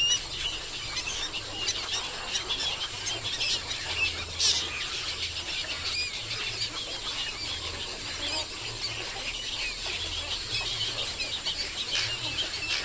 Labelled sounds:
Western Cattle Egret (Bubulcus ibis)
- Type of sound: song